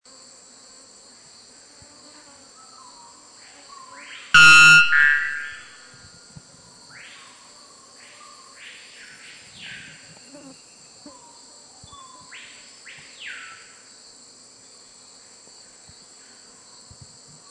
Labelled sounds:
White Bellbird (Procnias albus)
- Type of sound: song
- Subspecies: wallacei
- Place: Serra dos Carajás, PA, Brazil
- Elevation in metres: 400
- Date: 2008-08-14 16:00